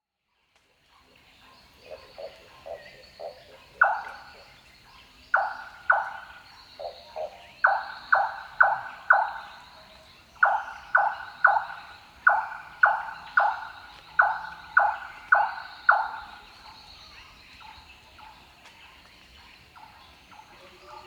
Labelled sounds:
Large-tailed Nightjar (Caprimulgus macrurus)
- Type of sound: song
- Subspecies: schlegelii
- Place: Coen River, Oyala Thumotang National Park, Queensland, Australia
- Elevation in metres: 80
- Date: 2018-08-31 05:30
- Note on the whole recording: Typical chopping song